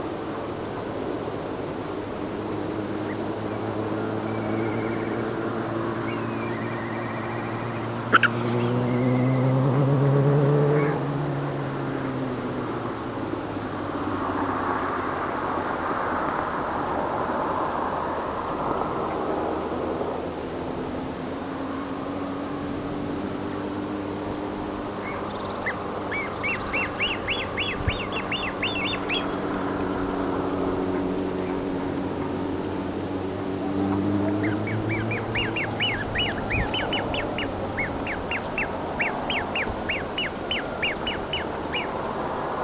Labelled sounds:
Great Crested Grebe (Podiceps cristatus)
- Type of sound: call